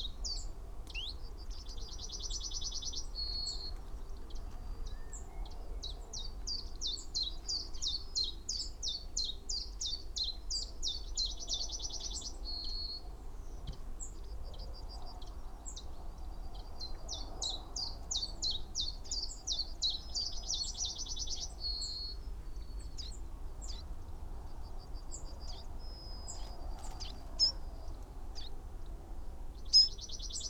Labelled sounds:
Common Chiffchaff (Phylloscopus collybita)